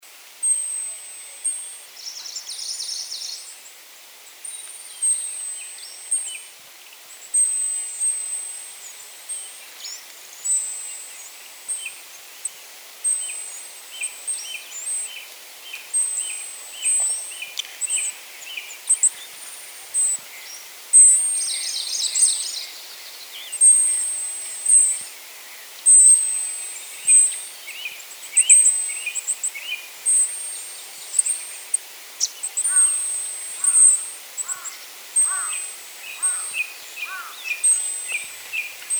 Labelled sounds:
Maroon-backed Accentor (Prunella immaculata)
- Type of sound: song
- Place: Ganggongling Pass, Jiuzhaigou-Songpan highway, Sichuan, China
- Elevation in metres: 3500
- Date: 2006-05-17 06:30